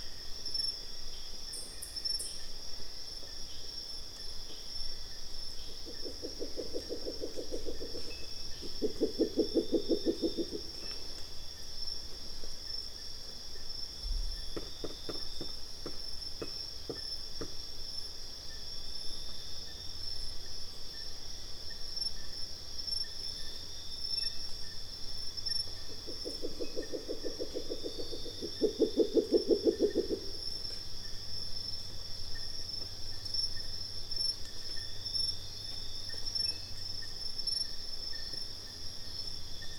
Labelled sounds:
Spectacled Owl (Pulsatrix perspicillata)
- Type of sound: song